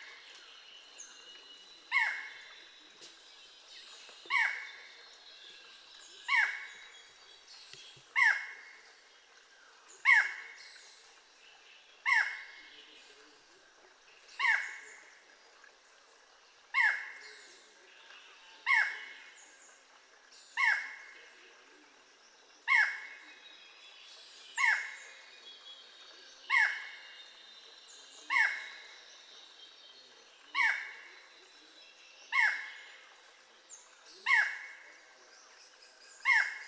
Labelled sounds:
Barred Forest Falcon (Micrastur ruficollis)
- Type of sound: song